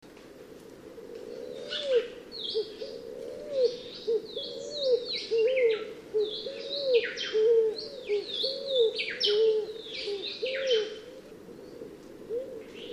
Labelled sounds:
Red-bellied Fruit Dove (Ptilinopus greyi)
- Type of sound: song
- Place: Ouvea, New Caledonia, France
- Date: 2009-06-29